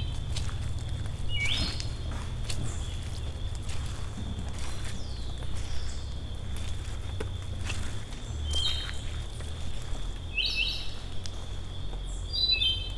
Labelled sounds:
Andean Solitaire (Myadestes ralloides)
- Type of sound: song